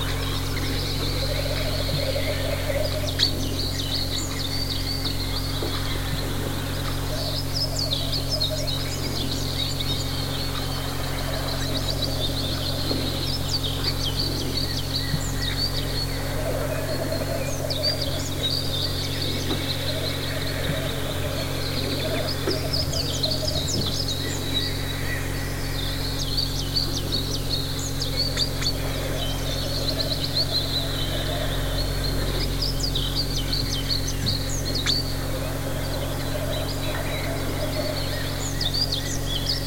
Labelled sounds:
Black Grouse (Lyrurus tetrix)
- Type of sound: song